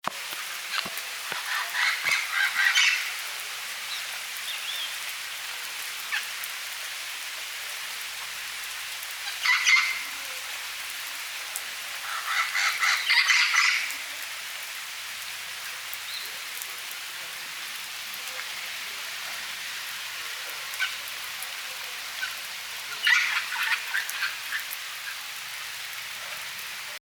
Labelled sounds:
Orange-winged Amazon (Amazona amazonica)
- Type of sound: call
- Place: Reserva Ecológica de Guapi Açu (REGUA), RJ, Brazil
- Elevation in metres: 30
- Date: 2017-08-31 16:00